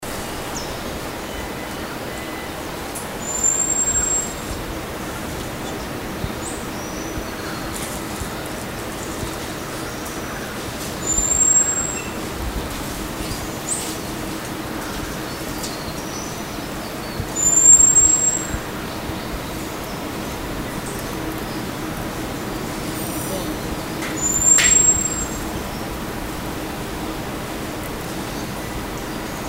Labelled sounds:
Fruithunter (Chlamydochaera jefferyi)
- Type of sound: song
- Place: Mount Kinabalu power station, Sabah, Borneo, Malaysia
- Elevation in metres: 1700
- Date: 2009-08-15
- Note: Four whistle notes just down the road from the power station